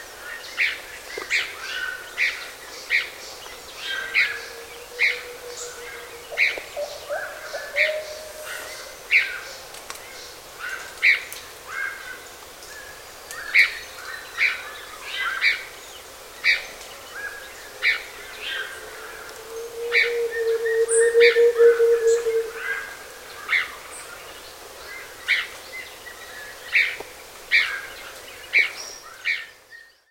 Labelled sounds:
Rufous-backed Antvireo (Dysithamnus xanthopterus)